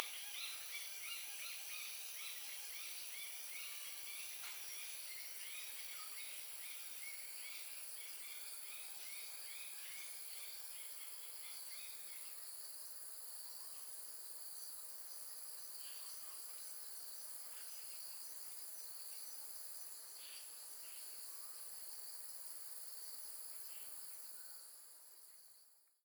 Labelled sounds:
Oriental Pied Hornbill (Anthracoceros albirostris)
- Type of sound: call
- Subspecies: albirostris
- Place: Cat Tien National Park, Đồng Nai, Vietnam
- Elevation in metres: 150
- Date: 2022-09-23 18:00